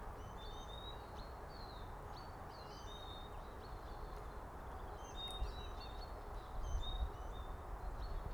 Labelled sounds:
Eurasian Siskin (Spinus spinus)
- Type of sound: call
- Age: adult
- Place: Gmina Rydzyna (near Rydzyna), leszczyński, wielkopolskie, Poland
- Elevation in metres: 80
- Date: 2020-03-23 16:00
- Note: Edge of coniferous forest. Recorder Zoom H1. No edit